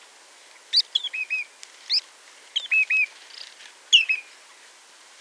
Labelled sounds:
Common Redshank (Tringa totanus)
- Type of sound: flight call
- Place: Saint-Quentin-en-Tourmont, Somme, Picardy, France
- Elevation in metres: 10
- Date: 2019-01-01 09:00